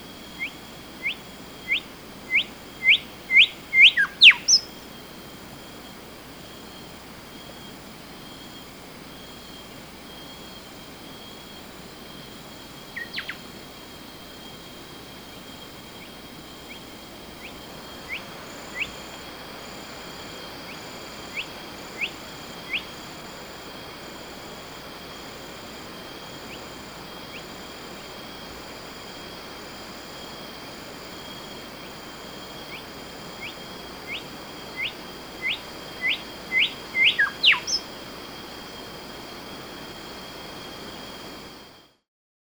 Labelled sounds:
Golden-backed Whistler (Pachycephala aurea)